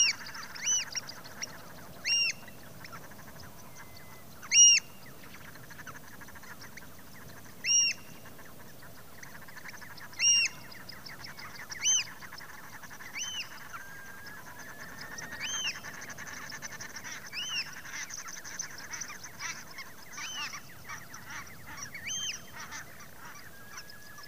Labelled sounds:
Eurasian Oystercatcher (Haematopus ostralegus)
- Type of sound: nocturnal flight call